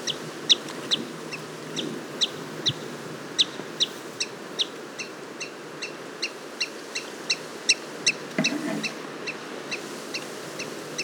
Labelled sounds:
Green Sandpiper (Tringa ochropus)
- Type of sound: alarm call
- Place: Vicinity of Yakutsk -- taiga west of town, Sakha Republic, Russian Federation
- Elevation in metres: 260
- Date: 2017-07-04 03:30
- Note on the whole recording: Suspected Green Sandpiper in the field but couldn't confirm. ID thanks to Ulf Elman in the XC forum and comparison with other recordings